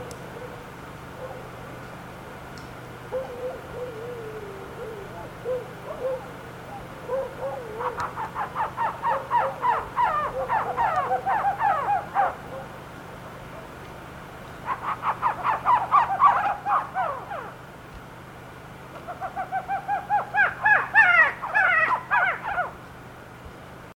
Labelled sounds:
Koepcke's Screech Owl (Megascops koepckeae)
- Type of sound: song